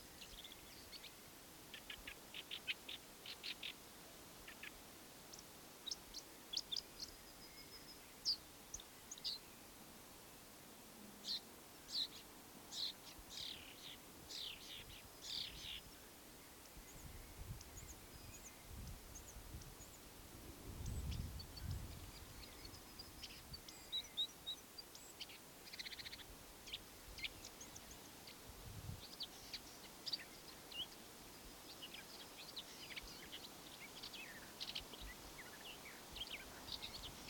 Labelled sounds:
Red-backed Shrike (Lanius collurio)
- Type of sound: song